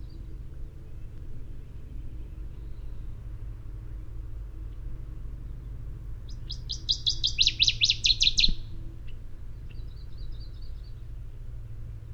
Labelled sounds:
Northern Waterthrush (Parkesia noveboracensis)
- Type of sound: song